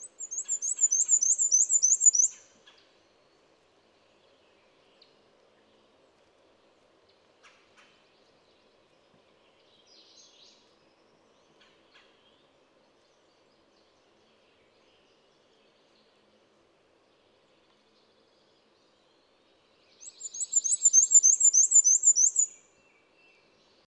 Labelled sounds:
Black-and-white Warbler (Mniotilta varia)
- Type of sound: song